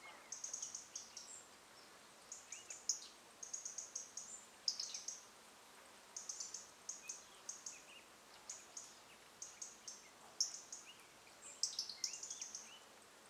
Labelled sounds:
European Robin (Erithacus rubecula)
- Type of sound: call